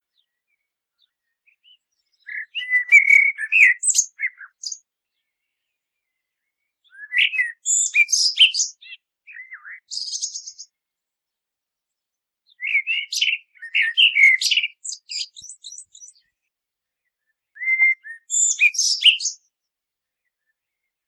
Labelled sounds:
Common Blackbird (Turdus merula)
- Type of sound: song
- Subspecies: merula
- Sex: male
- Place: Castellina Marittima, Pisa, Tuscany, Italy
- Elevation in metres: 467
- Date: 2014-05-31 11:30
- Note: - Exemplary singing during the period of breeding - Located on a tree